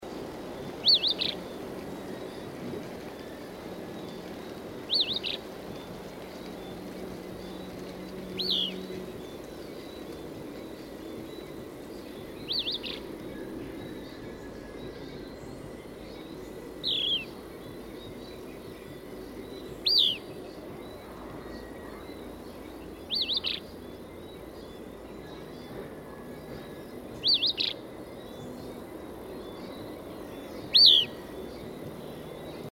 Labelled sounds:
Caribbean Elaenia (Elaenia martinica)
- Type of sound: song
- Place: Oistins, Christ Church, Barbados
- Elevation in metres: 10
- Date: 2019-08-25 08:00